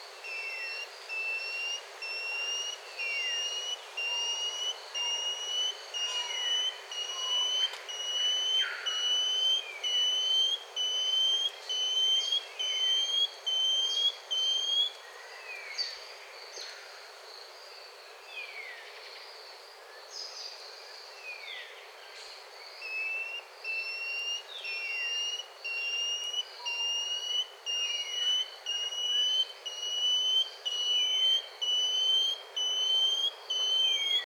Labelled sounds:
Banded Antbird (Dichrozona cincta)
- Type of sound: song